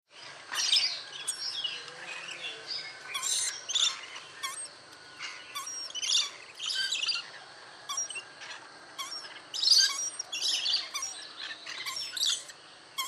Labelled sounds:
Sunset Lorikeet (Trichoglossus forsteni)
- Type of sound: call
- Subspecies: mitchellii
- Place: Nusa Penida, Bali, Indonesia
- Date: 2009-07-08
- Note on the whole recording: Birds in captivity at Bali starling center